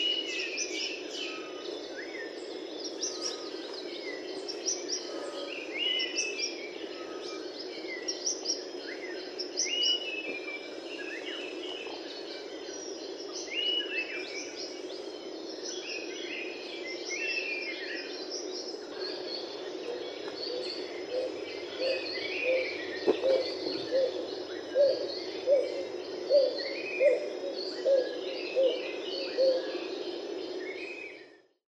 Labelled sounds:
Narina Trogon (Apaloderma narina)